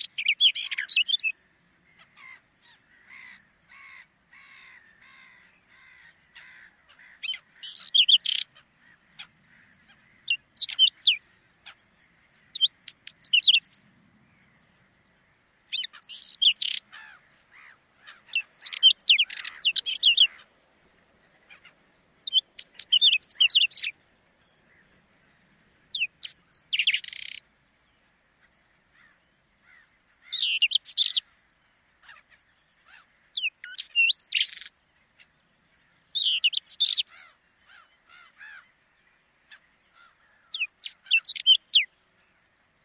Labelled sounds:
Whinchat (Saxicola rubetra)